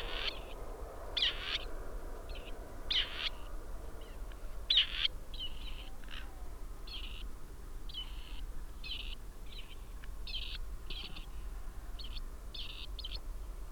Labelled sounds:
Grey Partridge (Perdix perdix)